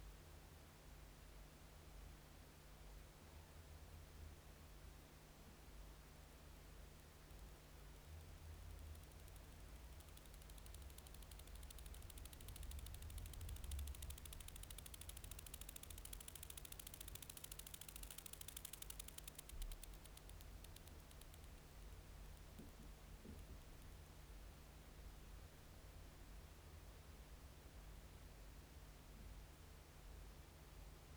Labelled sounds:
White-tipped Grasshopper (Chorthippus acroleucus)
- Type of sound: calling song
- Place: Mount Cozia, near cabin, 2013-07-13 loc.2, Romania
- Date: 2013-07-24 12:55